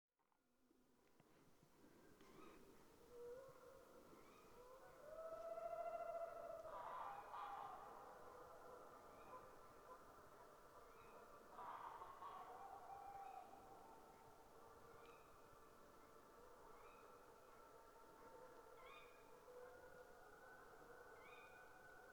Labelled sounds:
Tawny Owl (Strix aluco)
- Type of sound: call, song
- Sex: female, male
- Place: Ryholm, Västergötland, Sweden
- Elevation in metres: 90
- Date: 2015-03-21 19:27